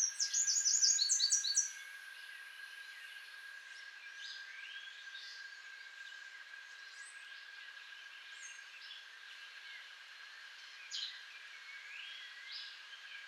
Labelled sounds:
Chestnut-capped Warbler (Basileuterus delattrii)
- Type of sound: song